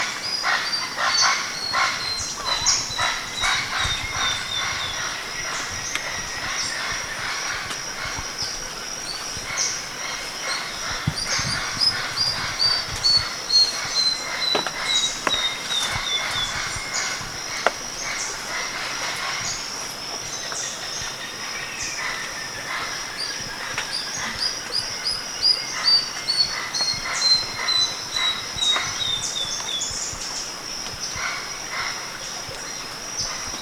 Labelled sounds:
Cinnamon Neopipo (Neopipo cinnamomea)
- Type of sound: song
- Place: Manú Province, Madre de Dios, Peru
- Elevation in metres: 440
- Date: 2014-07-27 15:30
- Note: Calling when Thamnomanes ardesiacus mixed feeding flock went through